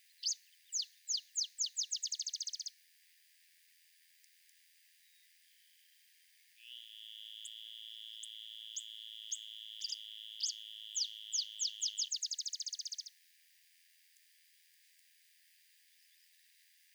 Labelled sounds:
Botteri's Sparrow (Peucaea botterii)
- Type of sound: song